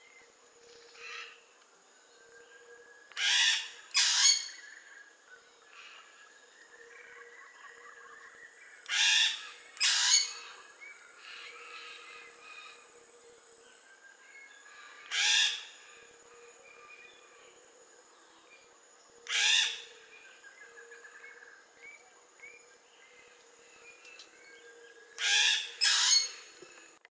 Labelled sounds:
Yellow-rumped Cacique (Cacicus cela)